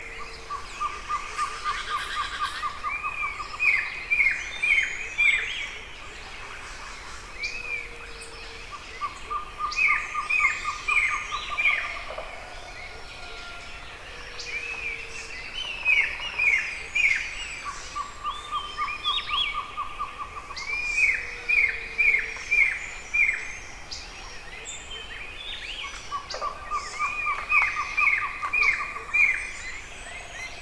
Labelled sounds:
Great Antshrike (Taraba major)
- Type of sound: song
- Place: Bonampak, Chiapas, Mexico
- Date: 2003-04-11 07:00
- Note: ID certainty 100%. (Archiv. tape 165 side B track 40 seq. C)